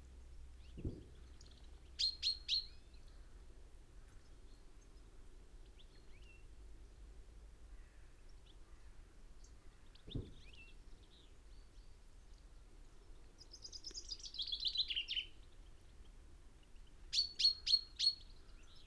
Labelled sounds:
Common Chaffinch (Fringilla coelebs)